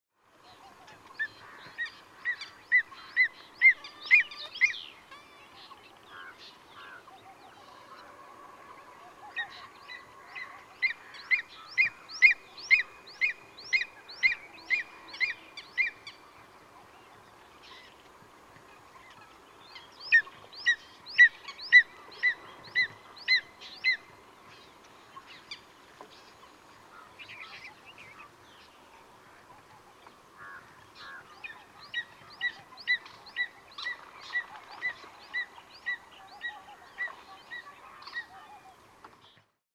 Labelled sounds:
Greater Spotted Eagle (Clanga clanga)
- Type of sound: call
- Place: Keoladeo National Park, Bharatpur, Rajasthan, India
- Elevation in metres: 170
- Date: 2019-02-19 14:30